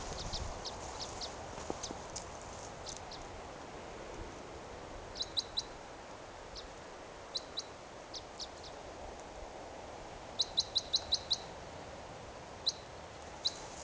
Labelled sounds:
Red Crossbill (Loxia curvirostra)
- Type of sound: call
- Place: East Beach, Charlestown, Washington County, Rhode Island, United States
- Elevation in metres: 0
- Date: 2013-02-25 14:13